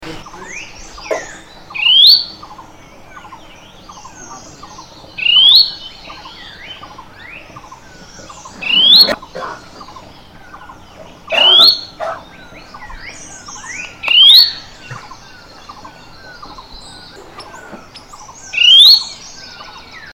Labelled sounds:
Chestnut-bellied Nuthatch (Sitta cinnamoventris)
- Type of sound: song
- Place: Sattal, India
- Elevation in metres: 1370
- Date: 2016-04-13 07:00